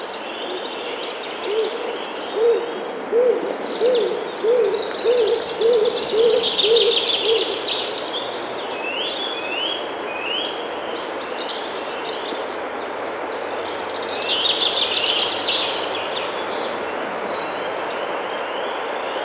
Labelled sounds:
Stock Dove (Columba oenas)
- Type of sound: song
- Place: Hesse (near Bad Vilbel), Darmstadt, Hessen, Germany
- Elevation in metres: 150
- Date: 2021-03-23 11:45